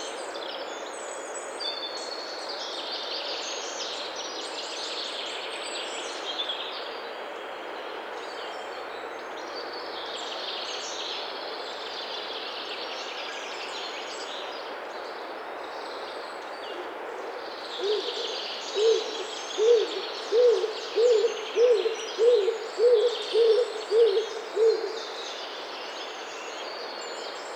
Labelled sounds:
Stock Dove (Columba oenas)
- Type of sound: song